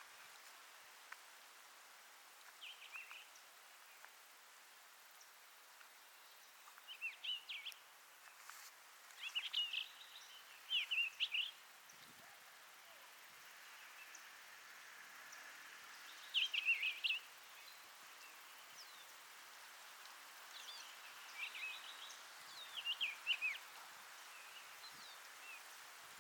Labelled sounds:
Eastern Bluebird (Sialia sialis)
- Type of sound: song